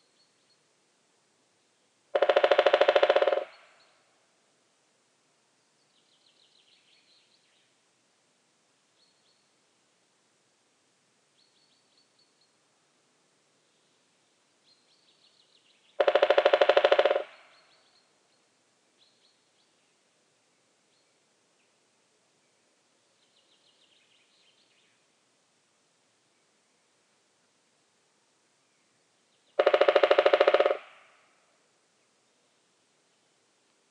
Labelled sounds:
Eurasian Three-toed Woodpecker (Picoides tridactylus)
- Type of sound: drumming